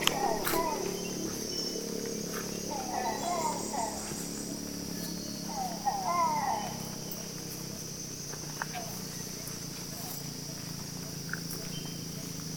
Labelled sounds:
Rufous Hornbill (Buceros hydrocorax)
- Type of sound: call
- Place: Senator Ninoy Aquino Mindanao, Philippines
- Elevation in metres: 100
- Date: 2018-05-16 09:00